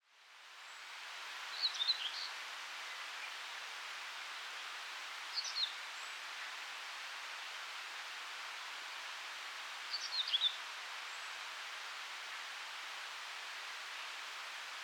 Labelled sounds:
Common Whitethroat (Curruca communis)
- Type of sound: subsong
- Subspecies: rubicola
- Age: adult
- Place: Almaty, Karasay District, Almaty Province, Kazakhstan
- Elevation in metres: 1400
- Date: 2023-06-14 08:00